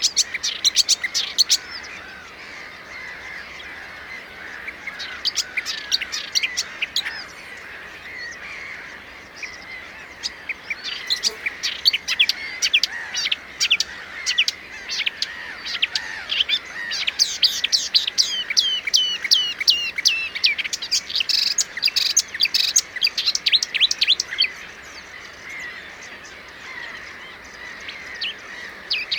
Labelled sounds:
Marsh Warbler (Acrocephalus palustris)
- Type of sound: song